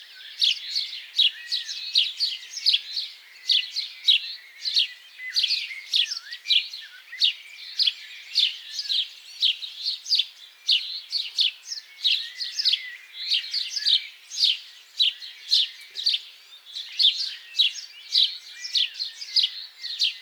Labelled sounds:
Italian Sparrow (Passer italiae)
- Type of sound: call, song
- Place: Landgasthof Turmbach, Eppan, Bozen, Trentino-Alto Adige, Italy
- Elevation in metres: 550
- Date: 2017-06-03 05:08
- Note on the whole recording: singing ttogether from the roof